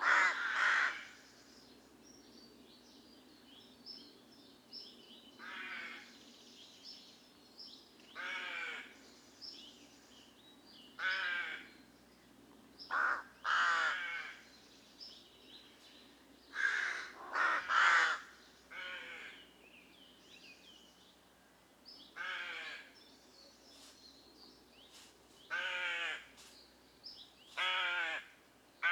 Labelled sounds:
Rook (Corvus frugilegus)
- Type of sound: call